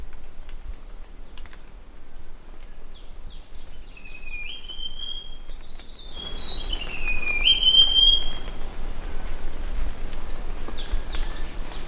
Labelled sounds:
Russet-crowned Warbler (Myiothlypis coronata)
- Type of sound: duet, song
- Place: Napo, Ecuador
- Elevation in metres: 2100
- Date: 2006-09-15 07:02